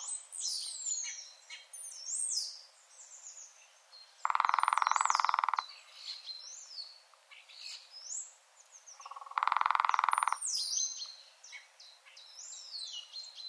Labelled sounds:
Lesser Spotted Woodpecker (Dryobates minor)
- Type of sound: drumming